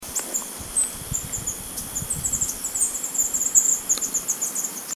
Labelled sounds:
Gilt-edged Tanager (Tangara cyanoventris)
- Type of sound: canto
- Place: Trilha do Pai Inácio, Palmeiras-BA, Bahia, Brazil
- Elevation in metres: 875
- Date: 2016-03-15 15:50
- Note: habitat:Campo Rupestre; recorder:Sony PCM-M10; microphone:Não; volume setting:6.; weather:Ensolarado